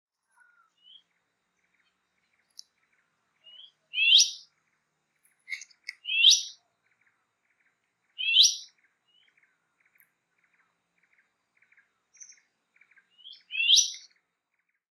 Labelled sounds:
Olive Bulbul (Iole viridescens)
- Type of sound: call
- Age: adult
- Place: Taman Eko-Rimba Bukit Ayer (near Kangar), Perlis, Malaysia
- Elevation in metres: 70
- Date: 2023-01-22 15:00